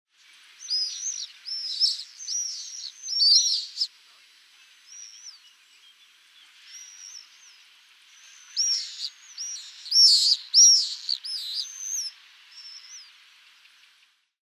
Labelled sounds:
Pallid Swift (Apus pallidus)
- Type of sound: call
- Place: Punta de Garajau, Madeira, Portugal
- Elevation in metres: 80
- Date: 2017-06-06 20:30